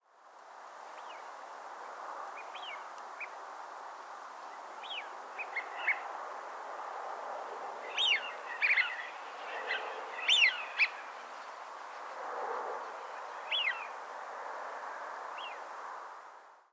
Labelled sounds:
Eurasian Wigeon (Mareca penelope)
- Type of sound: nocturnal flight call
- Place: Tartu, Tartu City, Tartu maakond, Estonia
- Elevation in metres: 70
- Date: 2020-04-13 21:30